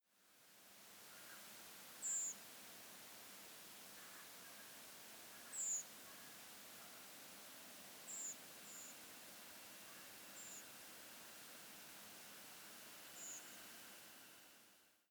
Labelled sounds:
Redwing (Turdus iliacus)
- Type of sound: flight call, nocturnal flight call
- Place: Tychy Hetmańska (near Tychy), Tychy, śląskie, Poland
- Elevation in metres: 260
- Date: 2020-03-18 01:59